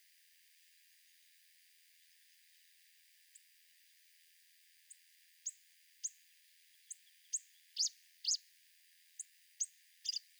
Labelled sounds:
Botteri's Sparrow (Peucaea botterii)
- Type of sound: song